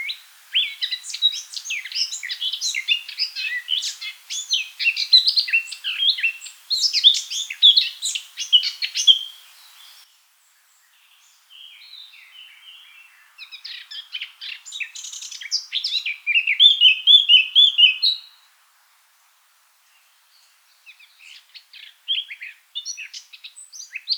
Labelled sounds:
Eurasian Blackcap (Sylvia atricapilla)
- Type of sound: complex song, song
- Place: Hyères, Var, Provence-Alpes-Côte d'Azur, France
- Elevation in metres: 60
- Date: 2017-06-20 07:00